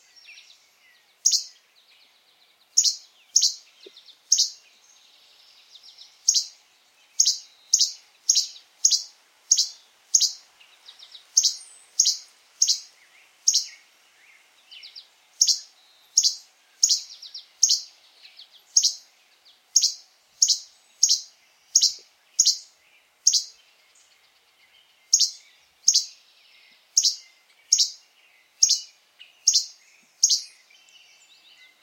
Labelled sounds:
Least Flycatcher (Empidonax minimus)
- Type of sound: song